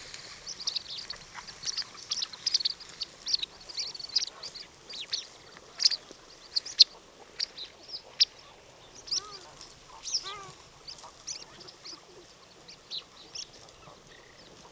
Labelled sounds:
White Wagtail (Motacilla alba)
- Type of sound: flight call
- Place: Zereg, Khovd, Mongolia
- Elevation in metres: 1100
- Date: 2022-09-04 08:30